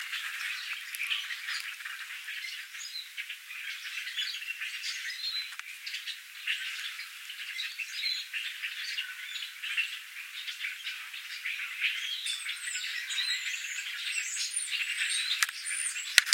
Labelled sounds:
Rusty Blackbird (Euphagus carolinus)
- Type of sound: song
- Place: Peterborough, Peterborough County, Ontario, Canada
- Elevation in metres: 220
- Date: 2014-10-30 18:00